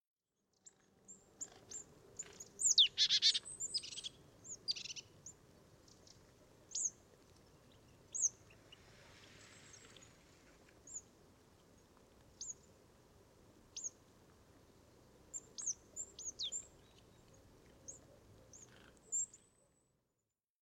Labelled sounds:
Marsh Tit (Poecile palustris)
- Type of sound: call
- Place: Osona (near Tavertet), Barcelona, Catalunya, Spain
- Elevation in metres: 850
- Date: 2020-01-26 12:22
- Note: Calls from a bird feeding in a mixed flock of Marsh Tit, Firecrest, Goldcrest and Crested Tit. Background noise: rainfall